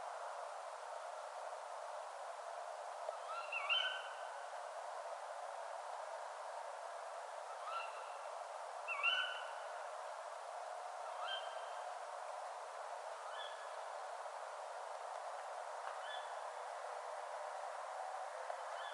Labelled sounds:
Tawny Owl (Strix aluco)
- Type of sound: call